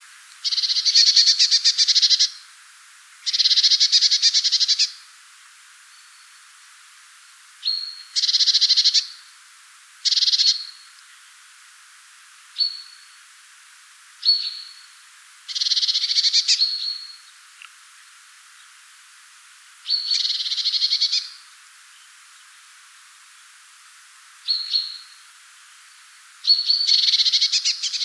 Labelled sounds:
Eurasian Blue Tit (Cyanistes caeruleus)
- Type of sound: alarm call
- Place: Augsburg-Siebentischwald-near Siebenbrunn, Germany
- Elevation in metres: 490
- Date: 2013-01-07 09:30